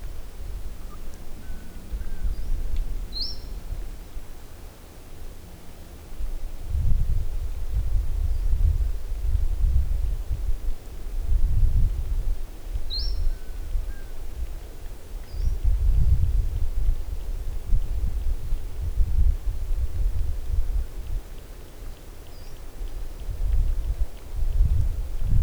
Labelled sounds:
Curve-billed Tinamou (Nothoprocta curvirostris)
- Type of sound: song
- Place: Calacali, 1.5Km desde la "Y a Moraspungo, Hacienda grande Amarilla, Ecuador
- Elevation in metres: 3000
- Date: 2022-12-15 17:24